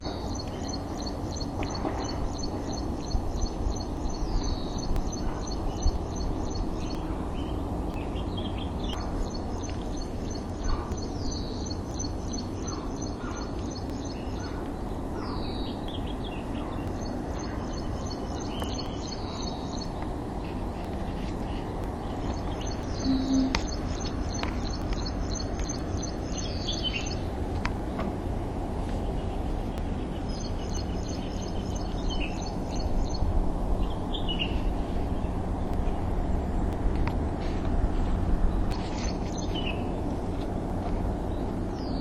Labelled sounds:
Graceful Prinia (Prinia gracilis)
- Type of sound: song
- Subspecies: deltae
- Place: Israel Herzliya Pituach, Israel
- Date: 2011-04-17 7:30